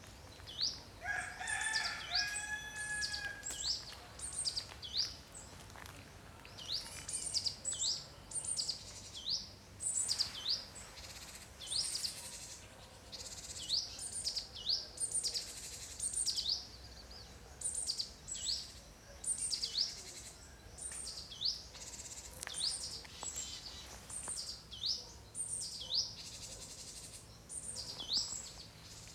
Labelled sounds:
Cinereous Tit (Parus cinereus)